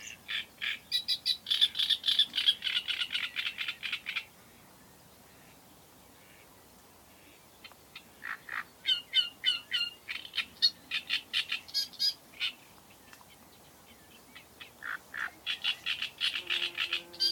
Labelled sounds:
Great Reed Warbler (Acrocephalus arundinaceus)
- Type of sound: song